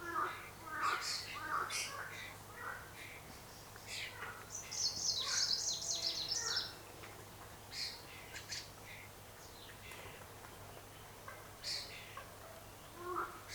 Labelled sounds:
Greenish Warbler (Phylloscopus trochiloides)
- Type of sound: song